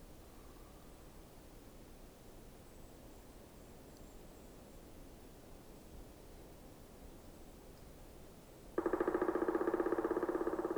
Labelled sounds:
Black Woodpecker (Dryocopus martius)